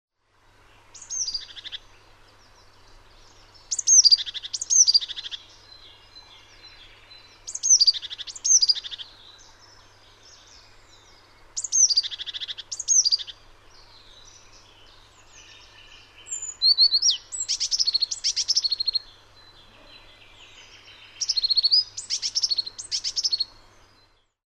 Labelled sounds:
Azure Tit (Cyanistes cyanus)
- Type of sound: song
- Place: Sharyn river hunting cabins, Kazakhstan
- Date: 2023-05-19 05:00